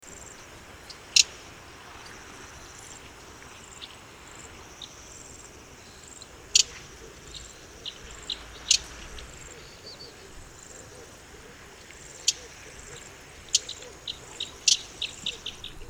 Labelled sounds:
Sedge Warbler (Acrocephalus schoenobaenus)
- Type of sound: call
- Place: Lake Ziway, Ethiopia
- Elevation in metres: 1600
- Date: 2014-12-29 16:30
- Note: calls from a bird moving low in a grassy marsh at the edge of the lake